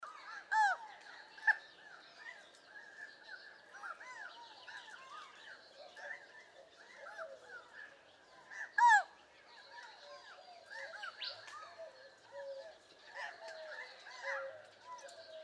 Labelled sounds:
Sinaloa Crow (Corvus sinaloae)
- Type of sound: call
- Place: Alamos, Sonora, Mexico
- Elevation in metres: 300
- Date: 2018-05-14 11:55
- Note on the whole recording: calls from 6-8 birds feeding on fruit in a fan palm